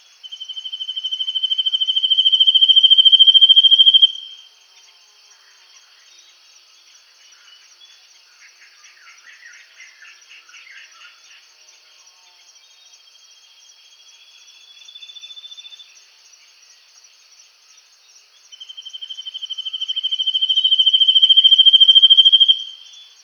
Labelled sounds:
Trilling Cisticola (Cisticola woosnami)
- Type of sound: song